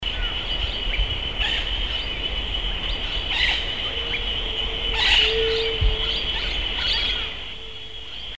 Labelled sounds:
Scarlet-fronted Parakeet (Psittacara wagleri)
- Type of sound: call
- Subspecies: wagleri
- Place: Reserva Los Besotes_Vereda Los Besotes (Cerro Los Besotes), municipio Valledupar, Cesar, Colombia
- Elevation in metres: 370
- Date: 2001-05-27 08:30